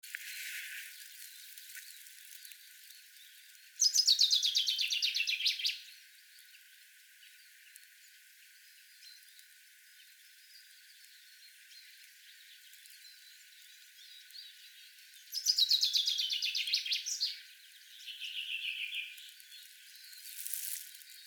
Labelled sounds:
Common Chaffinch (Fringilla coelebs)
- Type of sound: imitation, song
- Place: Urzhumskoye lesnichestvo, Zvenigovsky District, Mari El Republic, Russian Federation
- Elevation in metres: 70
- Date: 2014-04-19 12:00